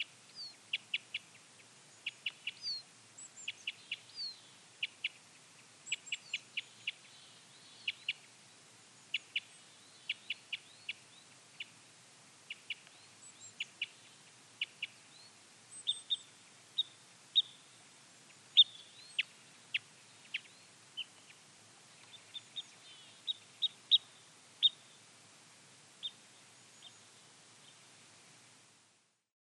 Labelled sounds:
Parrot Crossbill (Loxia pytyopsittacus)